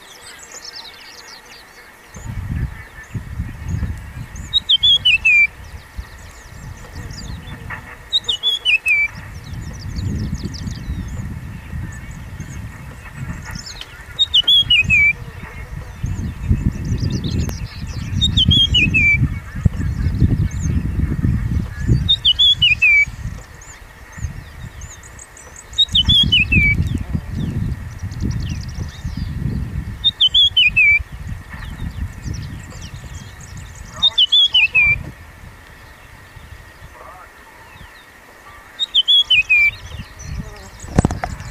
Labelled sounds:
Red-winged Lark (Mirafra hypermetra)
- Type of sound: song